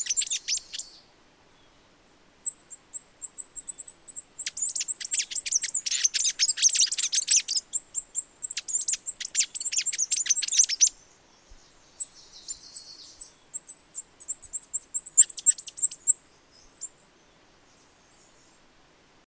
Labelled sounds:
Black-headed Hemispingus (Pseudospingus verticalis)
- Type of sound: song